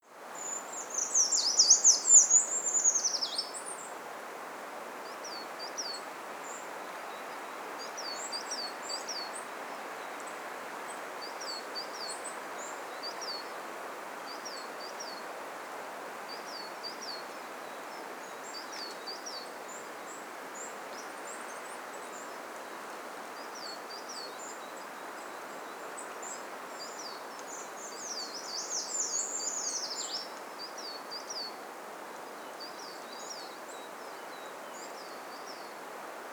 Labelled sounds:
Eurasian Treecreeper (Certhia familiaris)
- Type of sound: song
- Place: Le Malzieu-Forain, Lozère, Occitanie, France
- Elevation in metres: 1400
- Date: 2021-02-14 09:05
- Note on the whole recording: High-pass filtered (1250Hz, 6dB). d100 + em272 clippy stereo